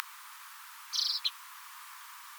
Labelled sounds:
Northern Wheatear (Oenanthe oenanthe)
- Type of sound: call
- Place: Main-Taunus (near Hochheim am Main), Darmstadt, Hessen, Germany
- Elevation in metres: 150
- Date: 2024-04-13 10:30